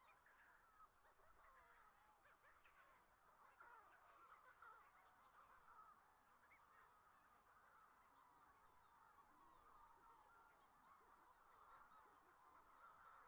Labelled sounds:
Manx Shearwater (Puffinus puffinus)
- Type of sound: call